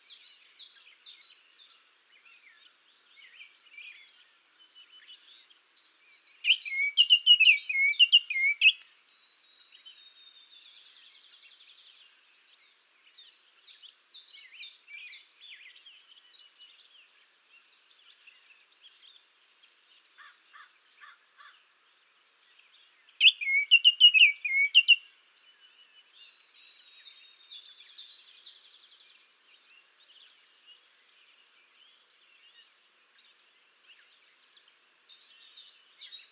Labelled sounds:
Baltimore Oriole (Icterus galbula)
- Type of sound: song